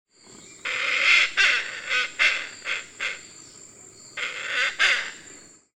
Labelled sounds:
Black Hornbill (Anthracoceros malayanus)
- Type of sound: call
- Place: Lower Kinabatangan River, Sabah, Borneo, Malaysia
- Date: 2017-02-11 16:30